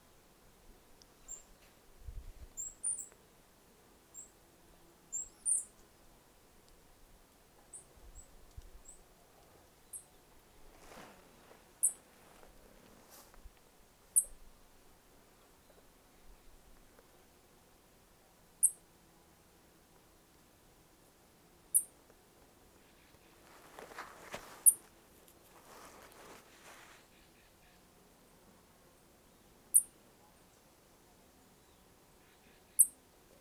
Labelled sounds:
Sooty-capped Bush Tanager (Chlorospingus pileatus)
- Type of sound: call
- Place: Volcan Irazu National Park, Costa Rica
- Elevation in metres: 3400
- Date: 2019-03-10 07:00